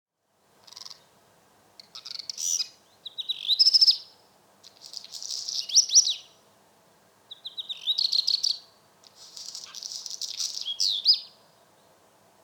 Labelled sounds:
Black Redstart (Phoenicurus ochruros)
- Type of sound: song
- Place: Cordes-sur-Ciel, Tarn, Occitanie, France
- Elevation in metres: 280
- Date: 2022-10-01 07:40
- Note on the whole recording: High-pass filtered. hd-p2 + clippy em272 + 30cm parabola